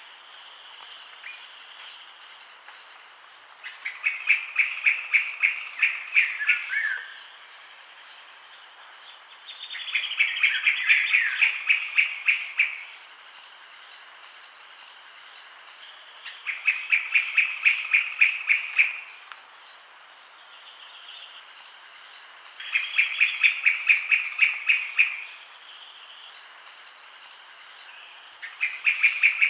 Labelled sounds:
White-collared Foliage-gleaner (Anabazenops fuscus)
- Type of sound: song